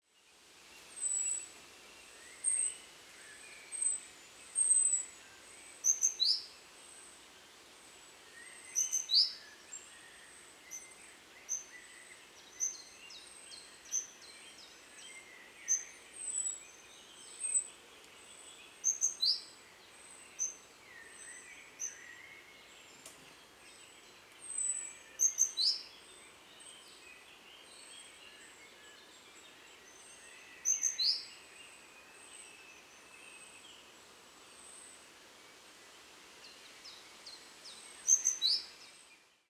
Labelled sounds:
Great Tit (Parus major)
- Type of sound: alarm call, call
- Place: Arrondissement de Limoux (near Nébias), Aude, Occitanie, France
- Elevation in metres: 700
- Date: 2021-05-16 11:25
- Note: High-pass filtered (500Hz, 6dB). dc-r302 + em272 xlr clippy stereo